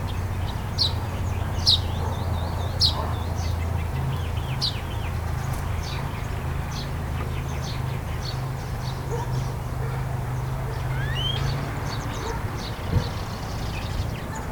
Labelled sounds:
Daurian Starling (Agropsar sturninus)